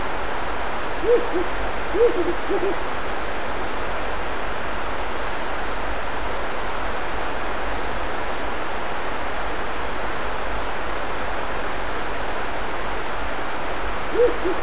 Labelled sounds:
African Wood Owl (Strix woodfordii)
- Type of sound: call
- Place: Mafuta_camp_site_forest_edge_near_Mafuta_village_South_Ukingu_(aka_Nguru)_Tanzania, Tanzania
- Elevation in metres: 603
- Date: 2021-08-13 5:58